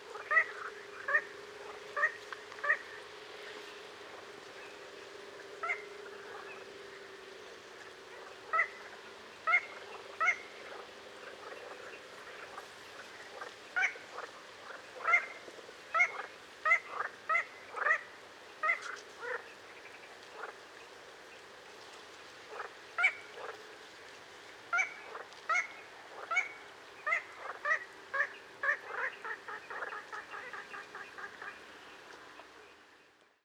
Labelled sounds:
Little Crake (Zapornia parva)
- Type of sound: song